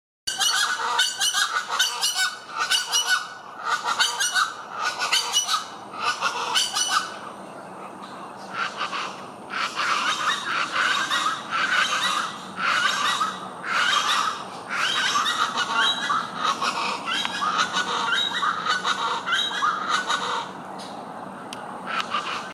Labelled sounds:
Plain Chachalaca (Ortalis vetula)
- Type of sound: call, song
- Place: Puerto Morelos, Benito Juárez, Quintana Roo, Mexico
- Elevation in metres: 20
- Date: 2019-10-31 05:00